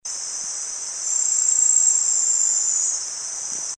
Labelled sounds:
Ochre-collared Piculet (Picumnus temminckii)
- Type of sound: song
- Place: Refugio Moconá, Moconá, Misiones, Argentina
- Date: 2007-04-15